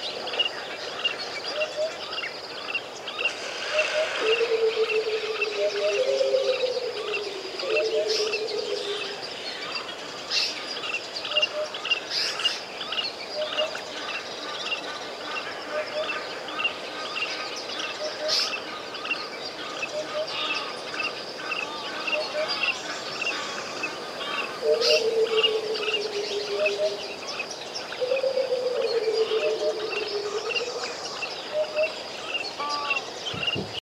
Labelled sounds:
African Skimmer (Rynchops flavirostris)
- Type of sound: call